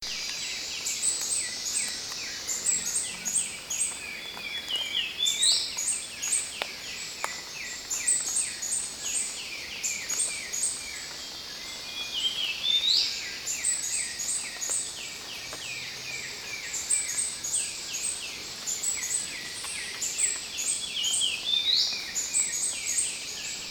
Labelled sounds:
White-bellied Emerald (Chlorestes candida)
- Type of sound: call
- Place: Finca Las Nubes, Alta Verapaz, Guatemala
- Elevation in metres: 900
- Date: 2017-05-13 05:30